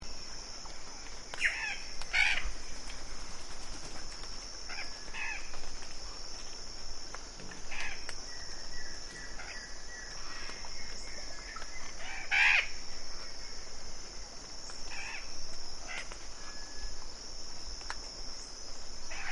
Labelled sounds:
Blue-headed Macaw (Primolius couloni)
- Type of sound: call
- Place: Manu Learning Center, Madre de Dios, Peru
- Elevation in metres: 500
- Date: 2011-06-22 06:58
- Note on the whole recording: Polite conversation between four individuals. About a km from the lodge grounds in Guadua bamboo growth